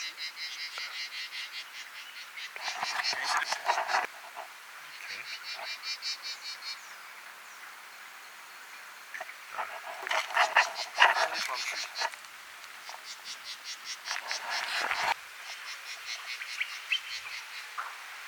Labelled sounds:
Red-vented Malimbe (Malimbus scutatus)
- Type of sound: call, song
- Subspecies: scutopartitus
- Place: Lekki, Lagos, Nigeria
- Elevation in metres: 10
- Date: 2018-02-03 13:00
- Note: calls (or song?), present were a male and a female, unclear, which of the birds was giving the sounds; sound file composed of parts of three different recordings